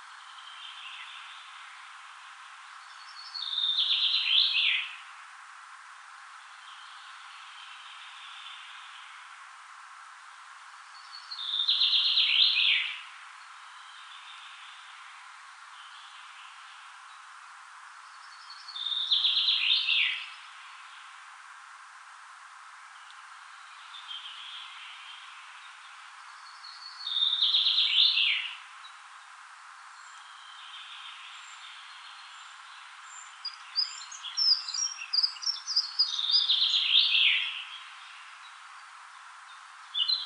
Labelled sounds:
Common Chaffinch (Fringilla coelebs)
- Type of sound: song